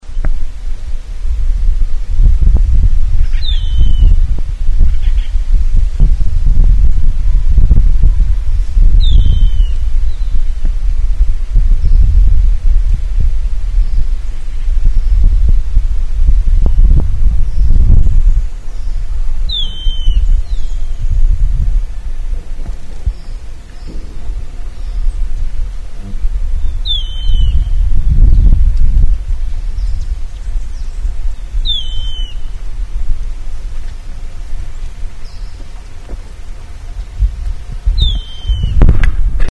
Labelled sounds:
Golden-faced Tyrannulet (Zimmerius chrysops)
- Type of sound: song
- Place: Laguna de Pedro Palo, Cundinamarca, Colombia
- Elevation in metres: 2000
- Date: 2009-08-16 08:00